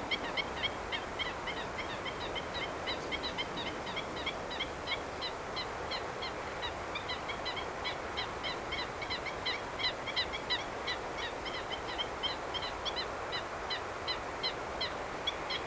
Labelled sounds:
Black-winged Stilt (Himantopus himantopus)
- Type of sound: nocturnal flight call